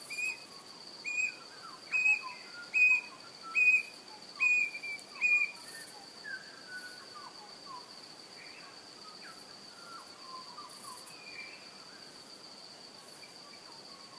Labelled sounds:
Brush Cuckoo (Cacomantis variolosus)
- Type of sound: call